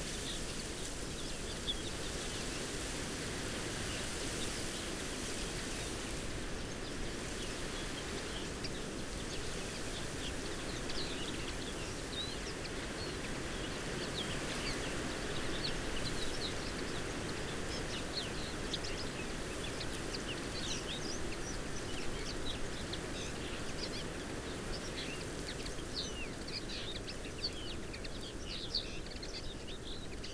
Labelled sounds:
Common Linnet (Linaria cannabina)